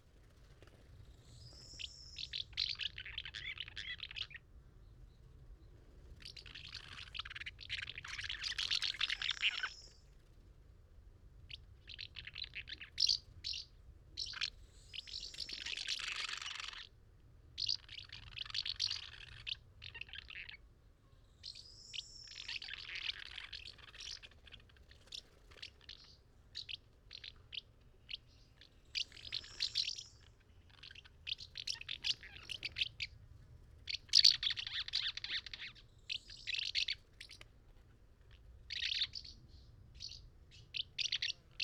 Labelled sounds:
Common House Martin (Delichon urbicum)